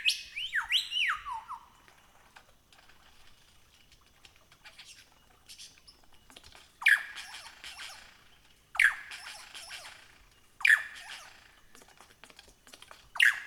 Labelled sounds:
Superb Lyrebird (Menura novaehollandiae)